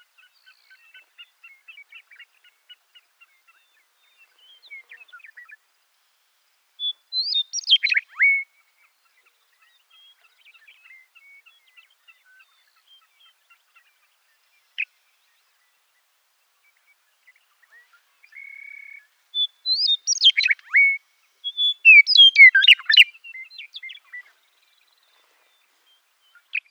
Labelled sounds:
Western Meadowlark (Sturnella neglecta)
- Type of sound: song